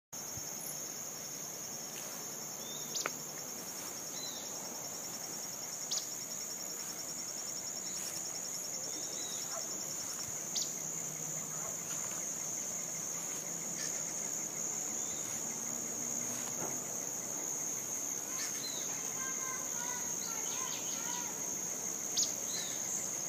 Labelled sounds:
Acadian Flycatcher (Empidonax virescens)
- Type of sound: call
- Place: Vereda Las Mesitas, Guayabal de Síquima, Cundinamarca, Colombia
- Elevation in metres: 1600
- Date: 2017-01-02 15:32